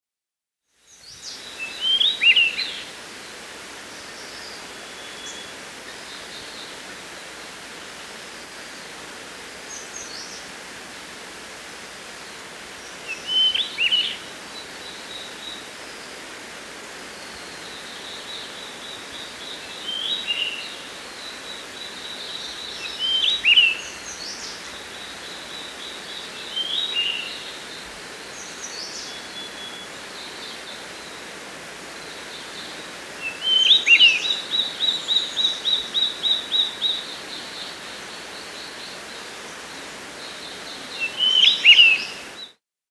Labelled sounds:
Chestnut-bellied Rock Thrush (Monticola rufiventris)
- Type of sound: song
- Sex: male
- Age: adult
- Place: Zigkizur camp, lower Apsuwa valley, Sankhuwasabha (near Yaphu), Koshi, Eastern Development Region, Nepal
- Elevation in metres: 2300
- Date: 1990-04-01 15:30